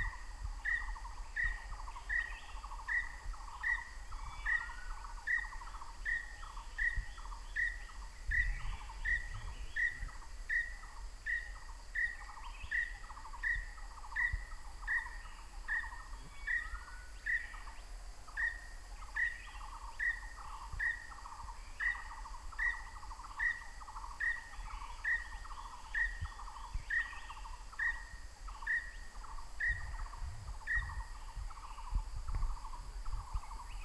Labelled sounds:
Blue-eared Barbet (Psilopogon duvaucelii)
- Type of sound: call